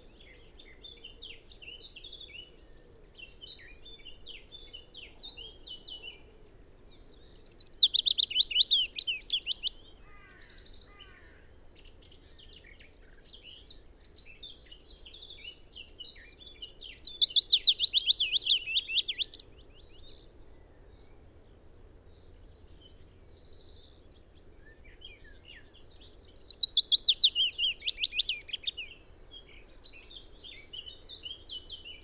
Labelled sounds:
Willow Warbler (Phylloscopus trochilus)
- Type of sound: song